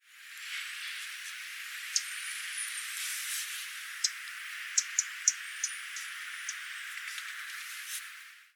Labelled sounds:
Dusky Warbler (Phylloscopus fuscatus)
- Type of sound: call
- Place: Calolziocorte, Provincia di Lecco, Lombardia, Italy
- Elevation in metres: 200
- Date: 2020-12-21 13:00